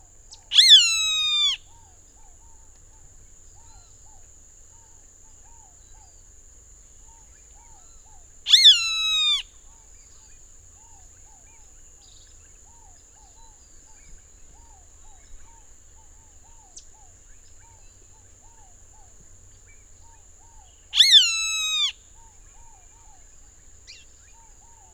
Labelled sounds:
Roadside Hawk (Rupornis magnirostris)
- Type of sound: song
- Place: Mapastepec, Chiapas, Mexico
- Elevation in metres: 20
- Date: 2018-12-20 11:30